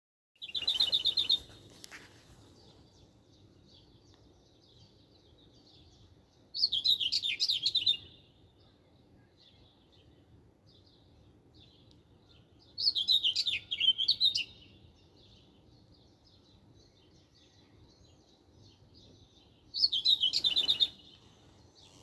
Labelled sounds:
Common Whitethroat (Curruca communis)
- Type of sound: imitation, song, mimicry/imitation
- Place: Braunschweig, Niedersachsen, Germany
- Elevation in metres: 70
- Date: 2021-06-27 05:04